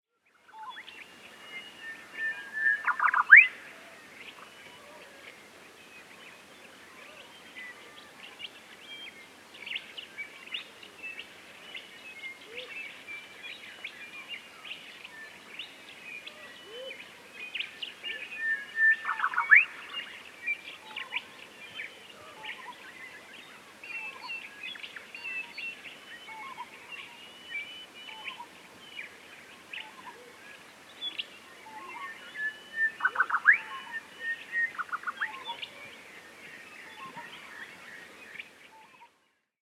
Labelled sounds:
Grey Shrikethrush (Colluricincla harmonica)
- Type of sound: song
- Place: Mount Wood Homestead area, Sturt NP, New South Wales, Australia
- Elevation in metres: 130
- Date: 2020-08-28 08:00